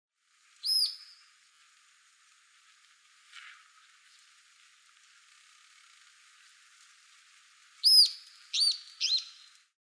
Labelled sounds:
Sulphury Flycatcher (Tyrannopsis sulphurea)
- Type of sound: call
- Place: La Pedregoza, Puerto Carreño, Vichada, Colombia
- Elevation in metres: 60
- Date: 2013-01-06 08:07